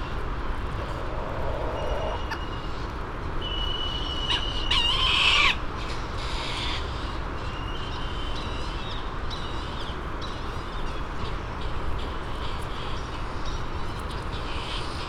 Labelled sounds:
Bonin Petrel (Pterodroma hypoleuca)